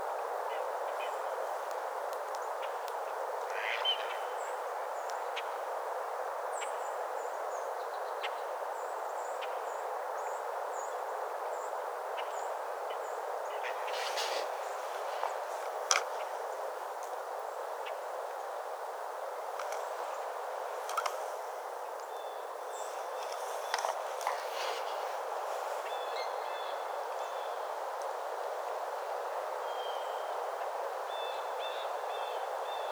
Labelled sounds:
Mallard (Anas platyrhynchos)
- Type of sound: call